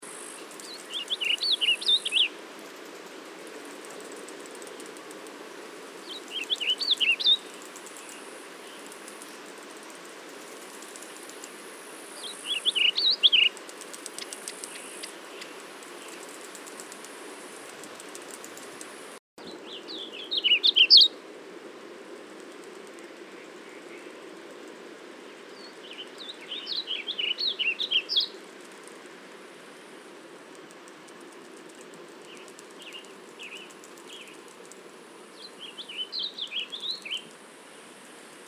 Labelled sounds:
Warbling Vireo (Vireo gilvus)
- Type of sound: song
- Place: Birch Creek Canyon, Lander County, Nevada, United States
- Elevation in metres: 2000
- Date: 2022-06-23 08:41